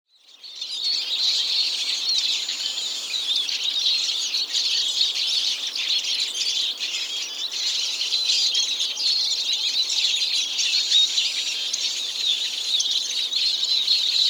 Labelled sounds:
Eurasian Siskin (Spinus spinus)
- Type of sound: song
- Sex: female, male
- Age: adult
- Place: Brumunddal, Langodden, Furnesfjorden, Norway
- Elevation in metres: 120
- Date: 2020-01-16 13:46
- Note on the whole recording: Group of about 20, on a sunny and warm winter day